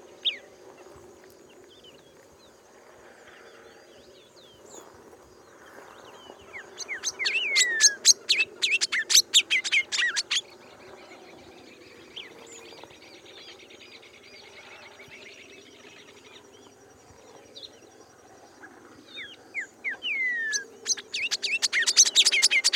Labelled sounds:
Blue-grey Saltator (Saltator coerulescens)